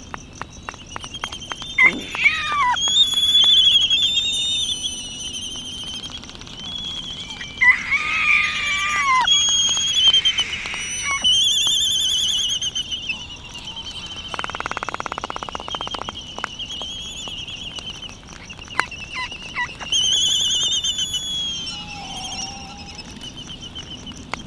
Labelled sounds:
Laysan Albatross (Phoebastria immutabilis)